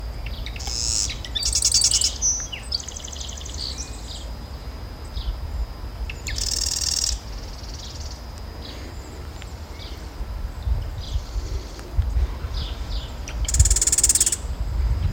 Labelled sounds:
Marsh Wren (Cistothorus palustris)
- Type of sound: song
- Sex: male
- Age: adult
- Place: Arcata Marsh, Humboldt County, California, United States
- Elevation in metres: 0
- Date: 2021-06-08 09:56
- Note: This Marsh Wren was, predictably, singing from a marsh: specifically, in a bunch of reeds between the road and the pathway. The recording was made on a warm, sunny day. This bird was hopping around the reeds excitedly, likely counter-singing with the other wren in the recording. This recording was slightly modified using Audacity, having some excess noise removed and having its volume increased